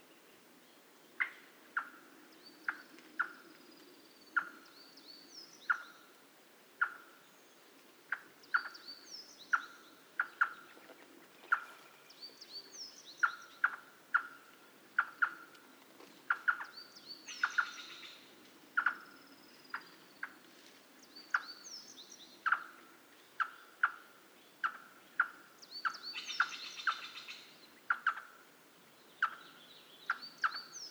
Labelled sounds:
Mountain Trogon (Trogon mexicanus)